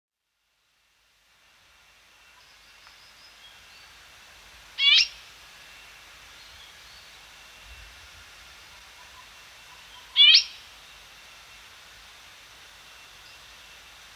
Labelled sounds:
Finsch's Bulbul (Iole finschii)
- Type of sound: call
- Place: Danum Valley, Sabah, Borneo, Malaysia
- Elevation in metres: 240